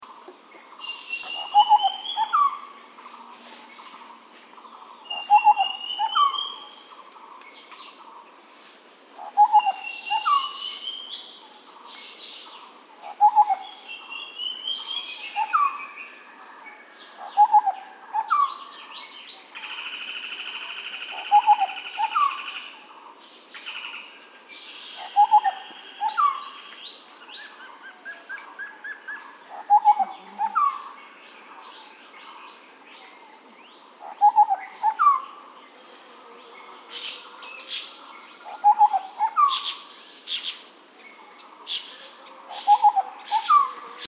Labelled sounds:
Large Scimitar Babbler (Erythrogenys hypoleucos)
- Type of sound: song
- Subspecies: tickelli
- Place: Digboi Oilfields, Assam, India
- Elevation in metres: 180
- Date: 2013-04-17 08:47